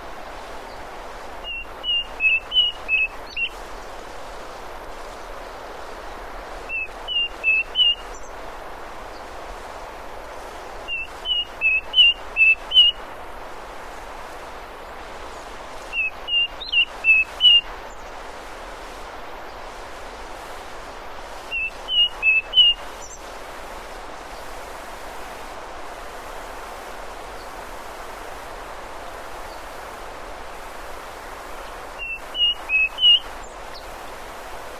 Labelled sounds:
Chiguanco Thrush (Turdus chiguanco)
- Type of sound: song